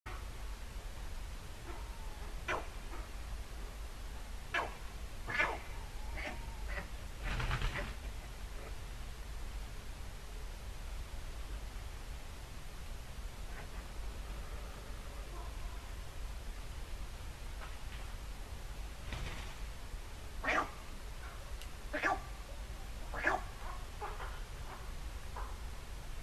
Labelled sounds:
Northern Bald Ibis (Geronticus eremita)
- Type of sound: call
- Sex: female, male
- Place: frontera, cádiz, andalucía, Spain
- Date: 2017-03-01